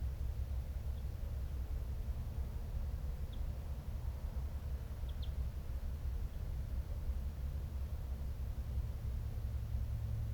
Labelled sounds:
European Greenfinch (Chloris chloris)
- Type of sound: nocturnal flight call
- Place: Premià de Mar, Spain
- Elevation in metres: 0
- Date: 2020-10-17 00:30